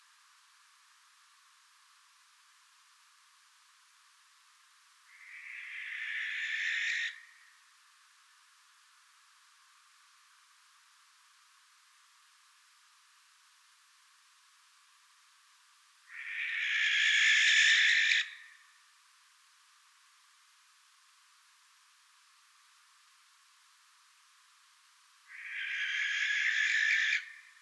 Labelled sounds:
Western Barn Owl (Tyto alba)
- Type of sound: flight call
- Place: Arrondissement de Caen (near Feuguerolles-Bully), Calvados, Normandie, France
- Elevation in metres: 60
- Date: 2021-12-21 03:25